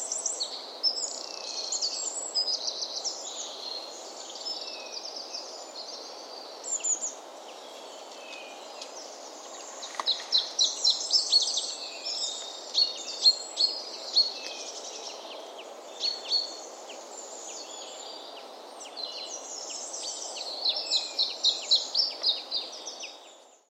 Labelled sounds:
Iberian Chiffchaff (Phylloscopus ibericus)